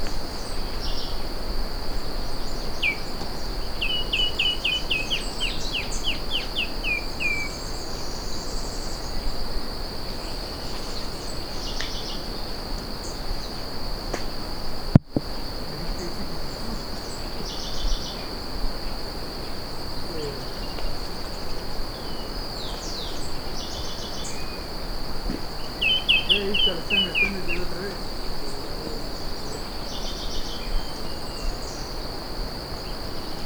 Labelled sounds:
White-winged Becard (Pachyramphus polychopterus)
- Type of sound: song
- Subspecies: dorsalis
- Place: Tobar Donoso (La Bocana de Camumbi) (near Rio Baboso), Tulcan, Carchi, Ecuador
- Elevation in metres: 700
- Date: 2023-12-27 07:40